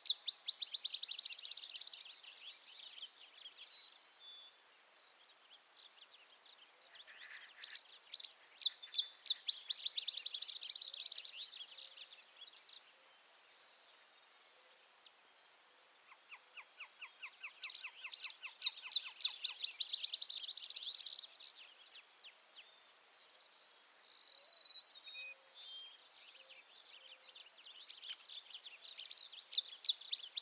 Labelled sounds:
Botteri's Sparrow (Peucaea botterii)
- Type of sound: song